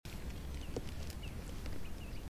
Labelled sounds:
Eurasian Dotterel (Charadrius morinellus)
- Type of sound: flight call
- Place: Busör, Halland County, Sweden
- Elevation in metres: 50
- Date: 2018-08-29 08:00